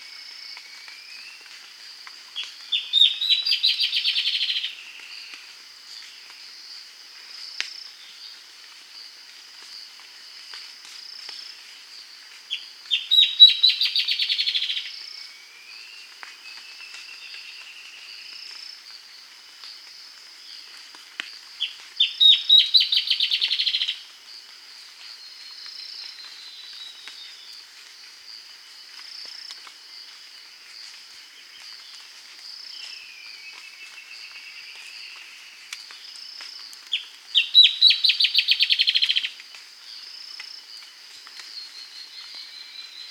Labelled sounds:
Striated Antbird (Drymophila devillei)
- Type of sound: song